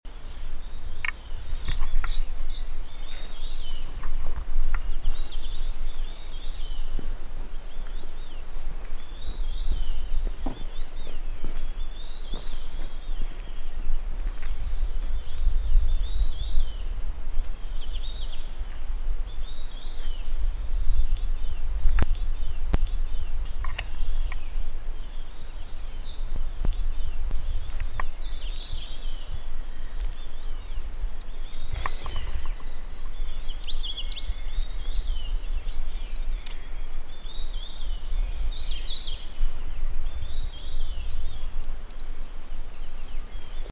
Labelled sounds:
Dark-sided Flycatcher (Muscicapa sibirica)
- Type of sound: call
- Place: Eaglenest Wildlife Sanctuary, Arunachal Pradesh, India
- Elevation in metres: 2100
- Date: 2012-04-27 08:00
- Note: Natural calls of several birds - presumably migrants. Twittering